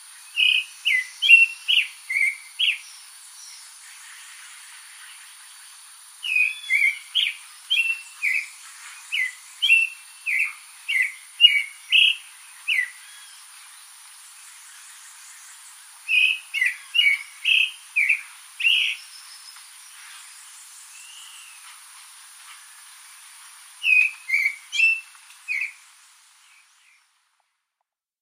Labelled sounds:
Creamy-bellied Thrush (Turdus amaurochalinus)
- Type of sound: song